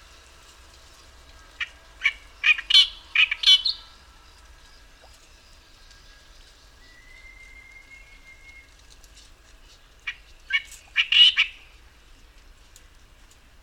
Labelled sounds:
Clamorous Reed Warbler (Acrocephalus stentoreus)
- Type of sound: song